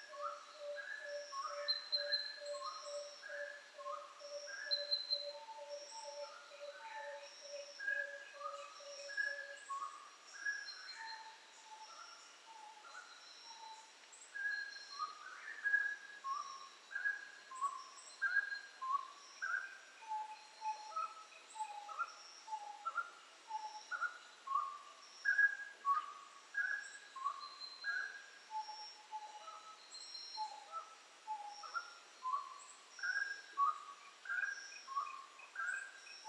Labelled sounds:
Tawny-bellied Screech Owl (Megascops watsonii)
- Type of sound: song